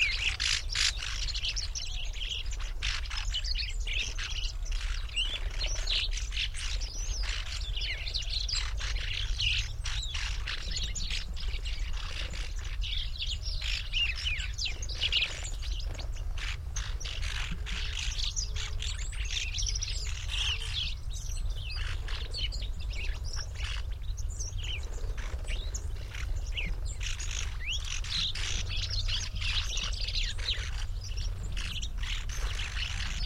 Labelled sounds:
Lark Sparrow (Chondestes grammacus)
- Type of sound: song